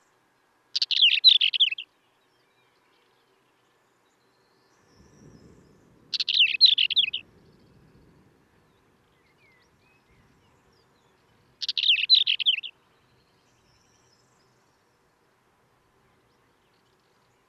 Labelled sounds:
Western Black-eared Wheatear (Oenanthe hispanica)
- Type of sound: song